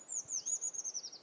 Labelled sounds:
Eurasian Treecreeper (Certhia familiaris)
- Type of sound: song
- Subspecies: macrodactyla
- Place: Sankt Vith, Liège, Wallonie, Belgium
- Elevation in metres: 550
- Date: 2017-03-23 14:00